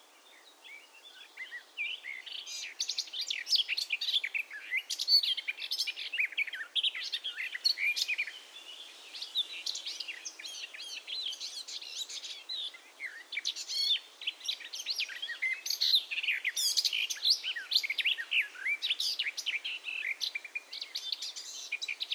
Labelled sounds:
Garden Warbler (Sylvia borin)
- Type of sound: song